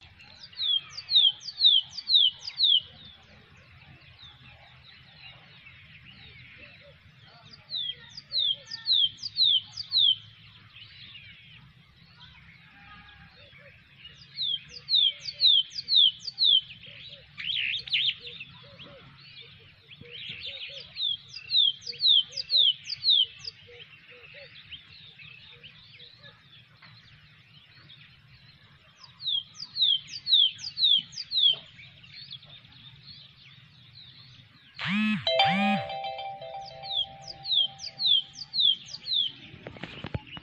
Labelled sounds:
Golden-breasted Bunting (Emberiza flaviventris)
- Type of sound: song
- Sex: male
- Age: adult
- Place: Mandegee farm, oloitoktok, Kenya
- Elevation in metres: 1500
- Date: 2021-11-28 17:20
- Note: singing on top of a small bush near the road